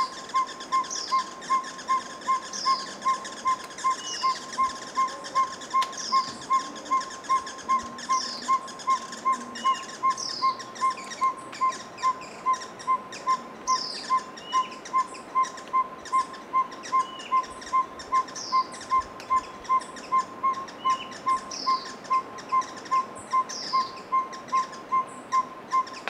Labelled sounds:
Costa Rican Pygmy Owl (Glaucidium costaricanum)
- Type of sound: song